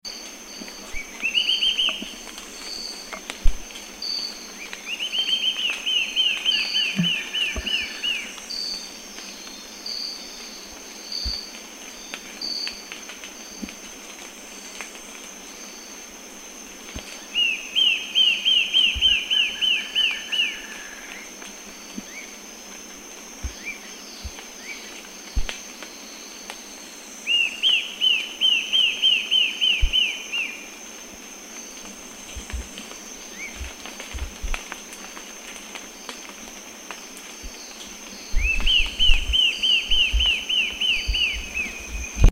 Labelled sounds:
Sibilant Sirystes (Sirystes sibilator)
- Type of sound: call, song
- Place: Santa Cruz Cabrália, Bahia, Brazil
- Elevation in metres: 130
- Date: 2011-10-28 06:30
- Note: FNJV 30005 - Casa da Floresta